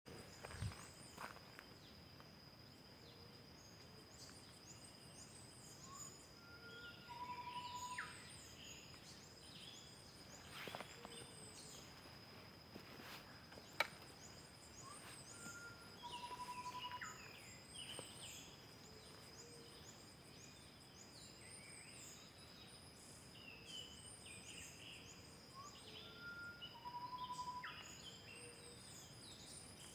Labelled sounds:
Niceforo's Wren (Thryophilus nicefori)
- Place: Loma Merchán, Bucaramanga, Colombia
- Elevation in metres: 1200
- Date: 2022-07-09 10:00